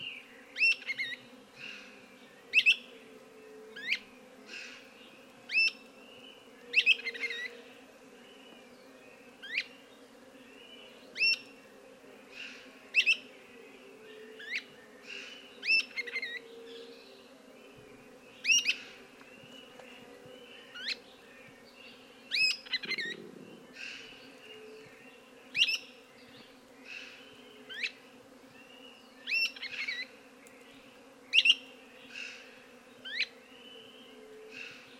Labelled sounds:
Nutting's Flycatcher (Myiarchus nuttingi)
- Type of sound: dawn song